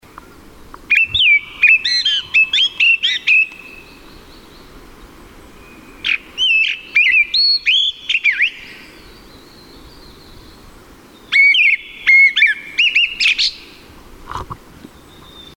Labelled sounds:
Grey-winged Blackbird (Turdus boulboul)
- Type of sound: song
- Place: pangot uttrakhand, India
- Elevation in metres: 2000
- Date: 2012-05-23